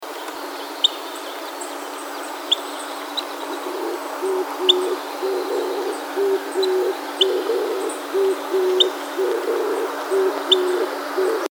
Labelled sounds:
Little Grebe (Tachybaptus ruficollis)
- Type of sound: call
- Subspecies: poggei
- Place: Maoershan (nr Forest Research Station), Heilongjiang Province, China
- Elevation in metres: 360
- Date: 2012-07-13 06:40
- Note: Adult calling to its chicks, seven of which were observed